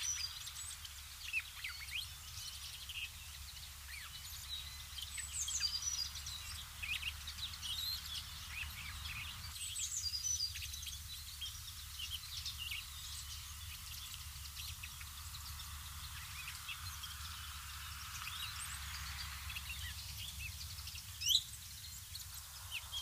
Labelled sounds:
Song Thrush (Turdus philomelos)
- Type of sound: subsong